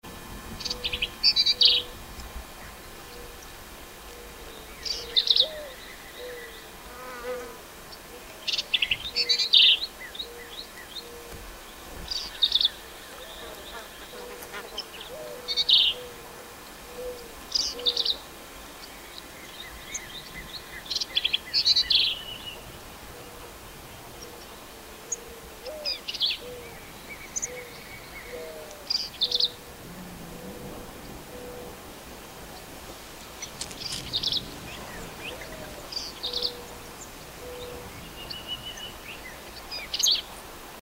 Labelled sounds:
Black-capped Vireo (Vireo atricapilla)
- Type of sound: song
- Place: Lost Maples State Park, Bandera County, Texas, United States
- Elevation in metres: 600
- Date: 2013-06-28 11:00